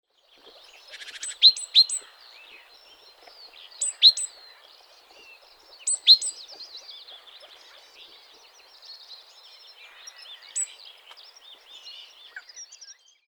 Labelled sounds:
Great Tit (Parus major)
- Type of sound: call
- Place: Gmina Strzegowo (near Kowalewo), mławski, mazowieckie, Poland
- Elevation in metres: 120
- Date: 2015-04-25 10:00